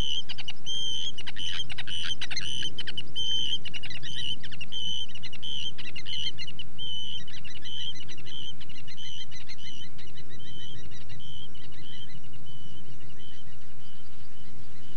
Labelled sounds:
Arctic Tern (Sterna paradisaea)
- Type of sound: flight call